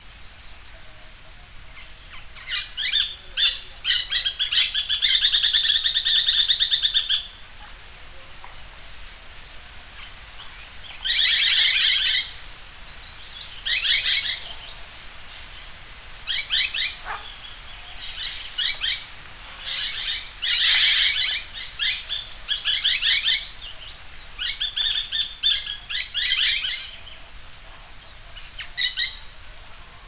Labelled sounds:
Venezuelan Parakeet (Pyrrhura emma)
- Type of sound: call
- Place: Cerro Humo, Sucre 600 -, Venezuela
- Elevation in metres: 900
- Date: 2003-07-30 10:30